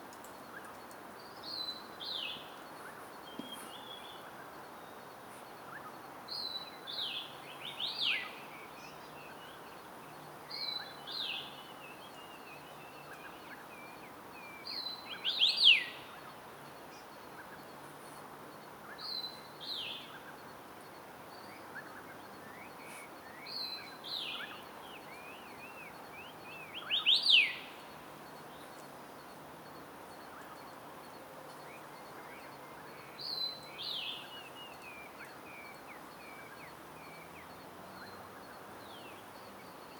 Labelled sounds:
Steere's Liocichla (Liocichla steerii)
- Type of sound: song
- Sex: male
- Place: Taiwan, Kaohsiung City
- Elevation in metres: 1300
- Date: 2020-04-15 08:05